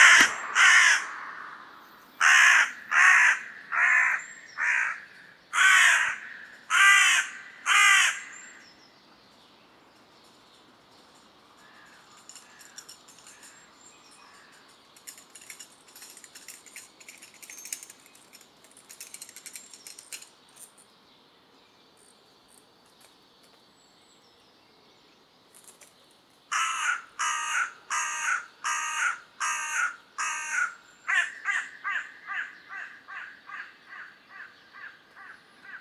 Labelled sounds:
Hooded Crow (Corvus cornix)
- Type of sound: alarm call, flight call
- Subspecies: cornix
- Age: adult
- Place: Berlin-Kreuzberg, Hobrechtbrücke, Germany
- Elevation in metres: 40
- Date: 2024-04-09 06:03
- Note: Hooded crow (Corvus cornix): A group of seven Hooded crows scold a racoon (Procyon lotor). When the racoon got away one of the crows uttered the release call ("Danger is over!") which is usually a bout of six caws (here in Berlin, it may be different elsewhere). Then, a female crow left calling. Urban enviroment near a canal with various trees and bushes on the banks. Zoom H1essential; Gain: 18 dB; NR: -12 dB; HPF: Yes; LPF: No; SNR-Quality: A (52 dB ISO /ITU). Weather: 14° C, windstill, hazy sky